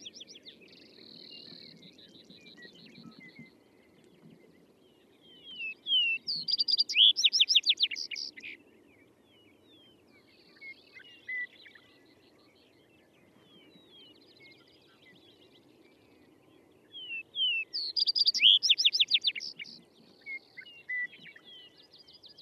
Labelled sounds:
Vesper Sparrow (Pooecetes gramineus)
- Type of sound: song